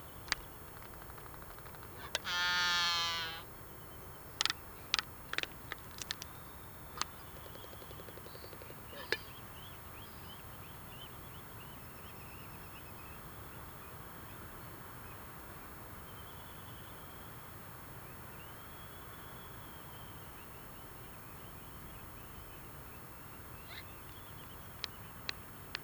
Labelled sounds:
Laysan Albatross (Phoebastria immutabilis)
- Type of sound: call